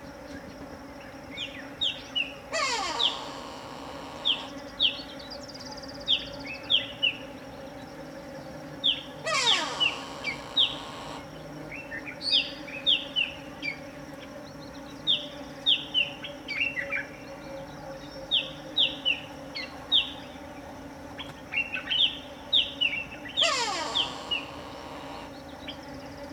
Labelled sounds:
Grey Go-away-bird (Crinifer concolor)
- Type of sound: call